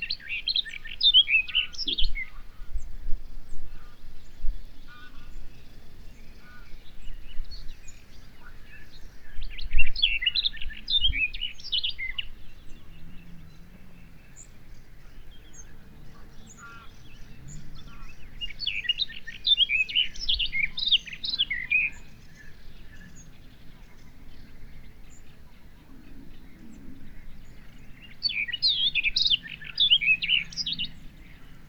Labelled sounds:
Barred Warbler (Curruca nisoria)
- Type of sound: song